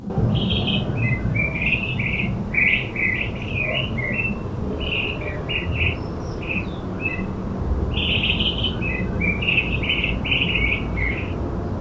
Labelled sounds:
Curve-billed Thrasher (Toxostoma curvirostre)
- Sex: male
- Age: adult
- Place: Toluca de Lerdo, Toluca, Estado de México, Mexico
- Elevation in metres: 2700
- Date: 2021-02-07 09:00